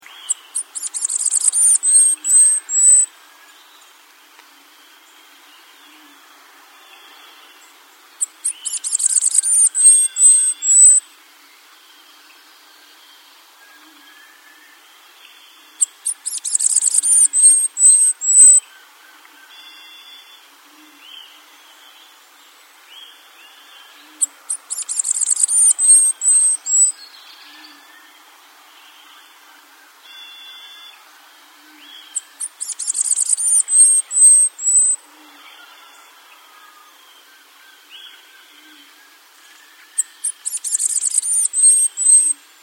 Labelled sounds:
Masked Flowerpiercer (Diglossa cyanea)
- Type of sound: song
- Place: Corani high, Cochabamba, Bolivia
- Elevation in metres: 2600
- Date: 1997-10-05 7:29
- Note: LNS #87666